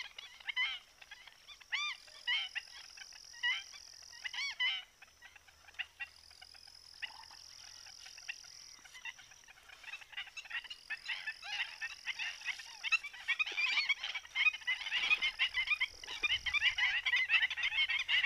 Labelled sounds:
Black-winged Stilt (Himantopus himantopus)